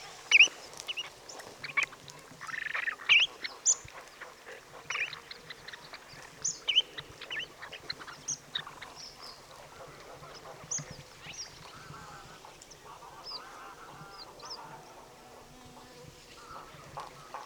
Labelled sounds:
Spotted Redshank (Tringa erythropus)
- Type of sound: flight call
- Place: Zereg, Khovd, Mongolia
- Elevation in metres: 1100
- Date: 2022-09-04 08:30